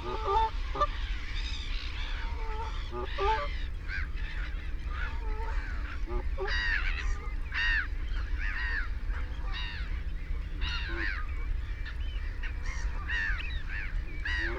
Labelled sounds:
Black-headed Gull (Chroicocephalus ridibundus)
- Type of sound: call